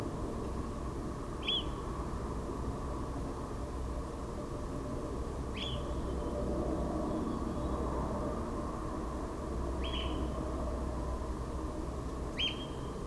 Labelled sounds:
Eurasian Oystercatcher (Haematopus ostralegus)
- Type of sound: flight call, nocturnal flight call
- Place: Neu Wulmstorf (Harburg, Niedersachsen), Germany
- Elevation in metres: 10
- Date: 2020-04-23 04:00
- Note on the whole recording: probably the local breeding pair